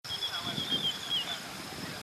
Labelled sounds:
Little Ringed Plover (Charadrius dubius)
- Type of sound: call
- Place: Pitões das Junias, Montalegre, Vila Real, Portugal
- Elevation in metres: 1100
- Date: 2015-05-31 16:00